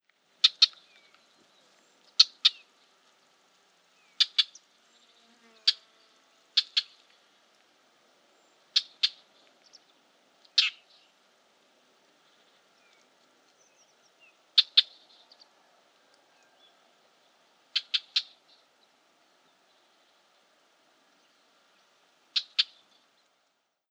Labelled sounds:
Red-backed Shrike (Lanius collurio)
- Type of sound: alarm call
- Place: Djäkneböle, Umeå, Västerbottens län, Sweden
- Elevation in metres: 40
- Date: 2022-07-31 06:00